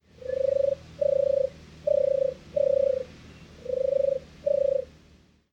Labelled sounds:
European Turtle Dove (Streptopelia turtur)
- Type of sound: song
- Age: adult
- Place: Antifer, France
- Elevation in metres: 20
- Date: 2022-06-09 18:44